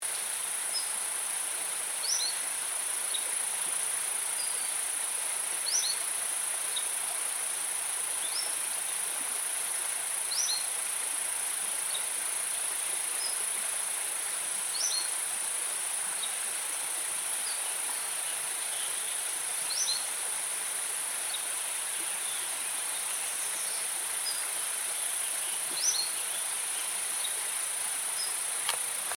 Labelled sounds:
Cordilleran Flycatcher (Empidonax occidentalis)
- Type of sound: call
- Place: Stanley Camp, Humboldt County, Nevada, United States
- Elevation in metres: 1900
- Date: 2019-06-18 11:00
- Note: About 20m away in aspen stand near creek